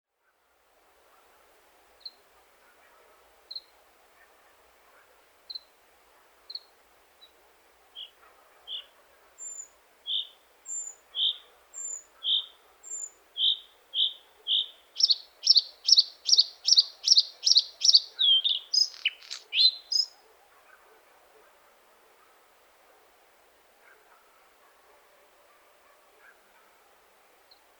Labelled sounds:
Bluethroat (Luscinia svecica)
- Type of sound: song
- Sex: male
- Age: adult
- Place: Gmina Szydłowo (near Dębsk), mławski, mazowieckie, Poland
- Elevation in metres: 140
- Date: 2016-06-11 01:30
- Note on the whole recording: Same bird XC321217 - part 2. Examples of mimicry: Phylloscopus trochilus ( or P.phoenicurus) 2:48.842, 9:49.529, Hirundo rustica 9:10.589 , Gallinago gallinago 2:46.267, 7:59.105 , Parus major 7:03.774, 10:45.492, Actitis hypoleucos 2:55.938, Locustella fluviatilis 7:07.334, Hippolais icterina 2:00.586, 7:26.988, 11:53.194 , Sylvia communis 4:28.511, Locustella naevia 11:06.002, Fringilla coelebs 9:34.597